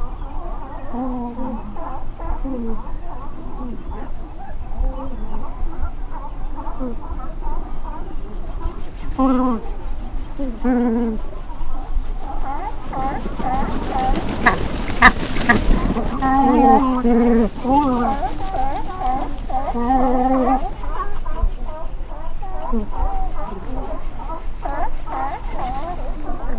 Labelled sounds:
Pelagic Cormorant (Urile pelagicus)
- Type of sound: call